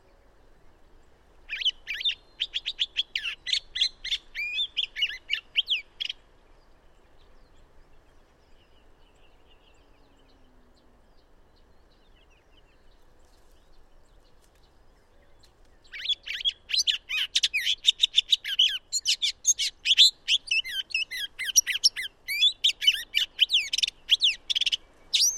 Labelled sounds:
Curve-billed Thrasher (Toxostoma curvirostre)
- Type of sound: song
- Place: General Bravo, Nuevo León, Mexico
- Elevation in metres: 260
- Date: 2017-05-11 12:00